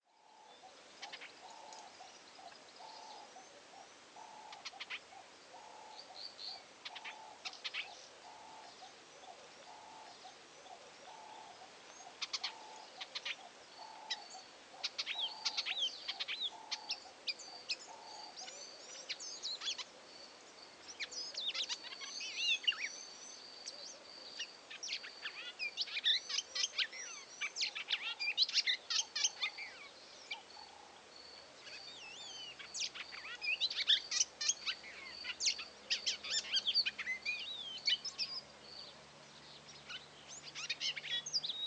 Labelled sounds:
Icterine Warbler (Hippolais icterina)
- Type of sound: song
- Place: Sandveld Nature Reserve, Hoopstad district, Free State, South Africa
- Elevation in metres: 1300
- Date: 1993-03-20 11:30